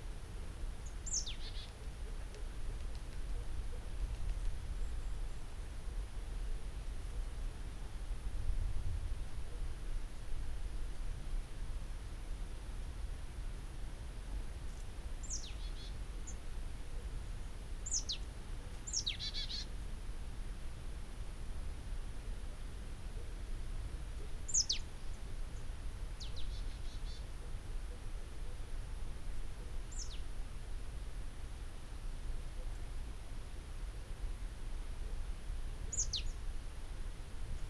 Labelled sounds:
Marsh Tit (Poecile palustris)
- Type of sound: call